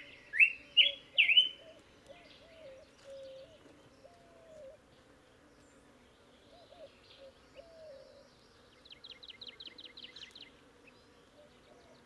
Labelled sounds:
Hepatic Tanager (Piranga hepatica)
- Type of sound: song